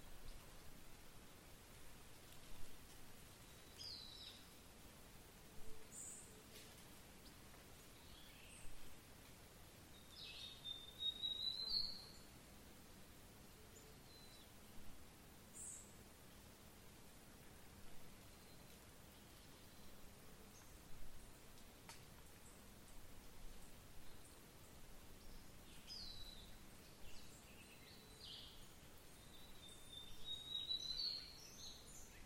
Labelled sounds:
Grey-and-gold Warbler (Myiothlypis fraseri)
- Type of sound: song